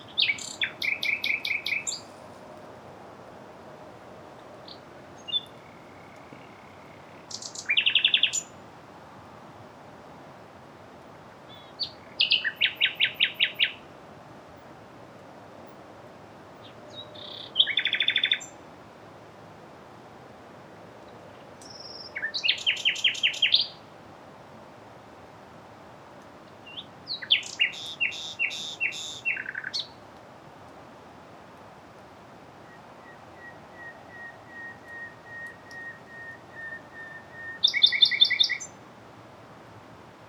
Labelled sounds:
Common Nightingale (Luscinia megarhynchos)
- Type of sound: song